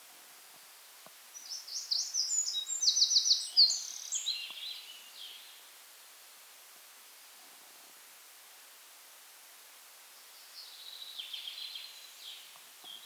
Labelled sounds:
Eurasian Wren (Troglodytes troglodytes)
- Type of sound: song
- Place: Gmina Łabowa (near Krynica), nowosądecki, Małopolskie, Poland
- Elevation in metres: 800
- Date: 2021-07-10 06:30